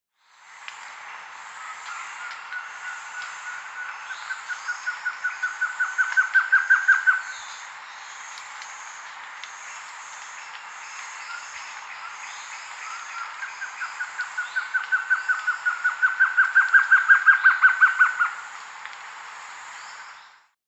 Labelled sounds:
Guianan Trogon (Trogon violaceus)
- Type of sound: song
- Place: Junglaven area, Amazonas, Venezuela
- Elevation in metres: 100
- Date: 1993-11-01
- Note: ID certainty 100%. (Archiv. tape 6 side A track 1 seq. A)